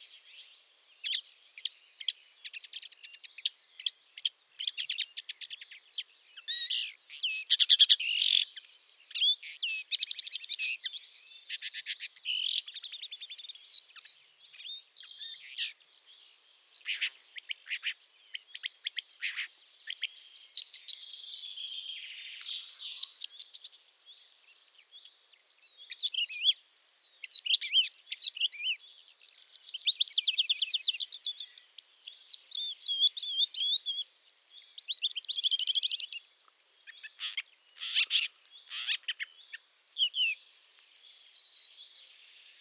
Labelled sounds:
Red-backed Shrike (Lanius collurio)